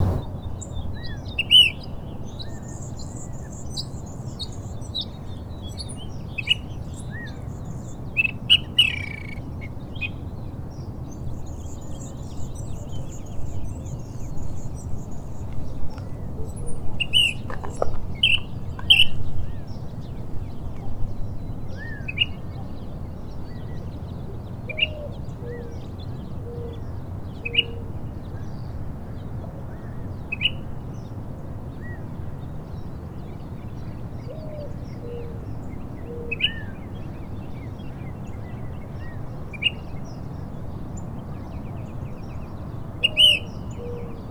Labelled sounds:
Ash-throated Flycatcher (Myiarchus cinerascens)
- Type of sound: call
- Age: adult
- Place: Rillito River Loop, Tucson, Pima County, Arizona, United States
- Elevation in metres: 750
- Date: 2022-04-29 07:00
- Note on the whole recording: Recorded while conducting the seasonal Tucson Bird Count. Trimmed and normalized. Vocalizing from a mesquite tree